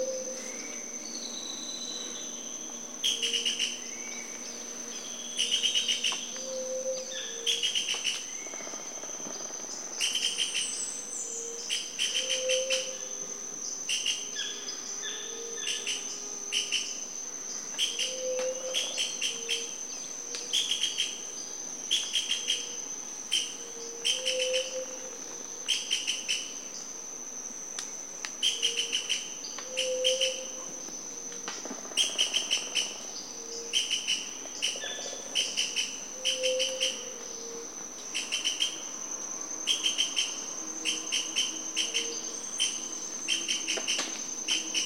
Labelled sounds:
Scale-crested Pygmy Tyrant (Lophotriccus pileatus)
- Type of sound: song